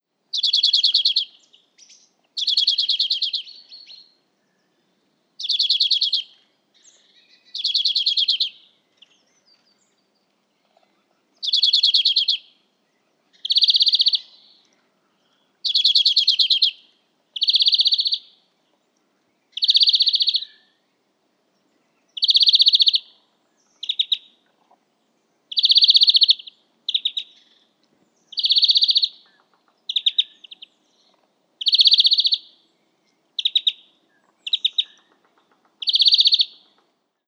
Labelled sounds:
European Greenfinch (Chloris chloris)
- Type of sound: song
- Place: Baggböle, Umeå, Västerbottens län, Sweden
- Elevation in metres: 10
- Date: 2022-03-07 09:00